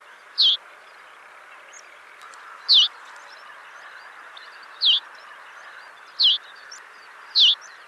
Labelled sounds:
Common Reed Bunting (Emberiza schoeniclus)
- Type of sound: call
- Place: Orbetello (near Orbetello Scalo), Provincia di Grosseto, Toscana, Italy
- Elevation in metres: 0
- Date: 2008-02-22 09:00